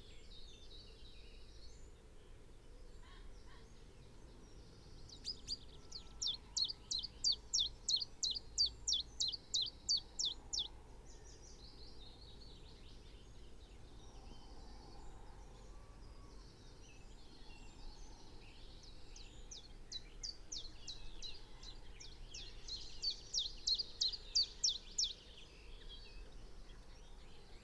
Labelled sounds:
Common Chiffchaff (Phylloscopus collybita)
- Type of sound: song